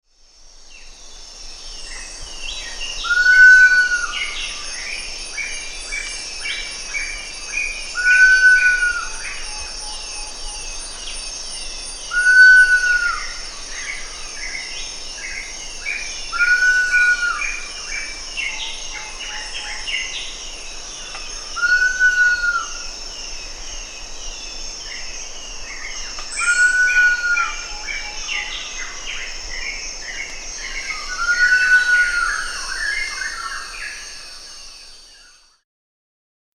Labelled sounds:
Giant Pitta (Hydrornis caeruleus)
- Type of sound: song
- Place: Danum Valley, Sabah, Borneo, Malaysia
- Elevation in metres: 300